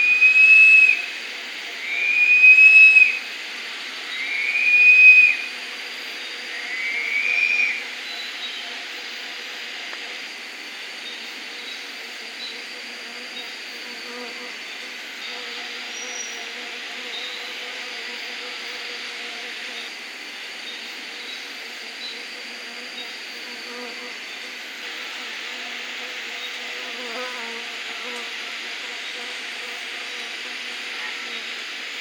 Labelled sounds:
Crested Partridge (Rollulus rouloul)
- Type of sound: song